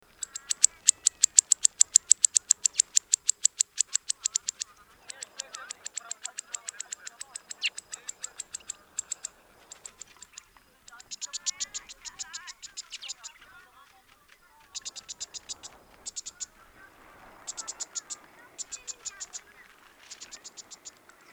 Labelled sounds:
Pectoral-patch Cisticola (Cisticola brunnescens)
- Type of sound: song
- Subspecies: brunnescens
- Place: Liben Plain, Ethiopia
- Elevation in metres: 1600
- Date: 2015-01-04 08:00
- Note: songs during a flight display from a bird that had a territory on a small patch of tall grass surrounded by a fence made of thorns, adjacent to a grass hut on open, very overgrazed grasslands. A very annoying amount of talking from the inhabitants of that hut in the background of this cut